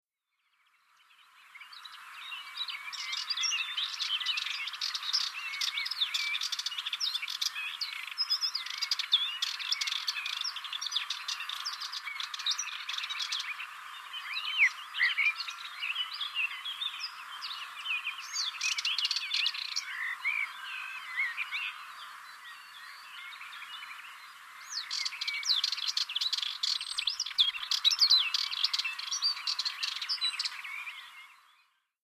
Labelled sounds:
Sardinian Warbler (Curruca melanocephala)
- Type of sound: song
- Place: Archea Feneos, Peloponnese, Peloponnisos Dytiki Ellada ke Ionio, Greece
- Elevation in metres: 875
- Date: 2013-04-30 08:00